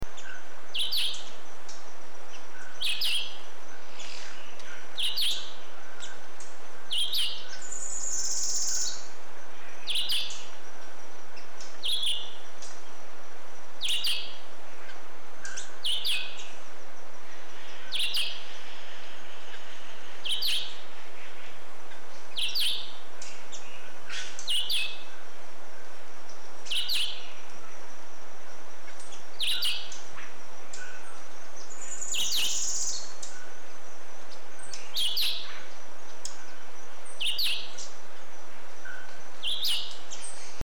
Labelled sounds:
Chivi Vireo (Vireo chivi)
- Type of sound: song
- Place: Reserva Ecológica de Guapiaçu, RJ, Brazil
- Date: 2006-09-27 12:15